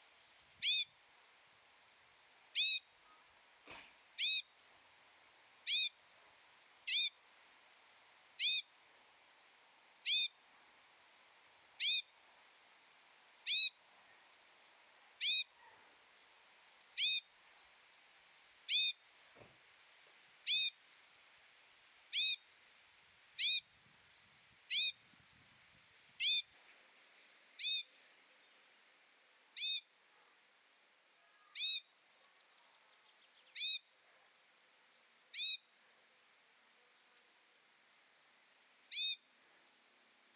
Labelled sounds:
Lesser Whitethroat (Curruca curruca)